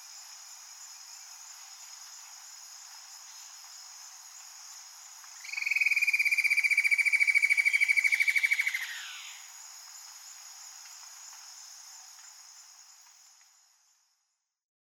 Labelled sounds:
Cinnamon-throated Woodcreeper (Dendrexetastes rufigula)
- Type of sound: song